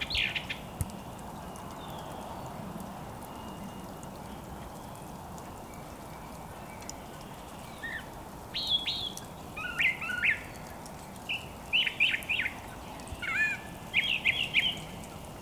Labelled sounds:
Brown Thrasher (Toxostoma rufum)
- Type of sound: song